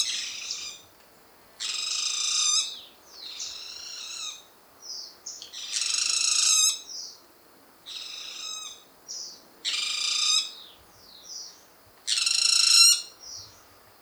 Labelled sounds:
Boat-billed Flycatcher (Megarynchus pitangua)
- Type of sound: call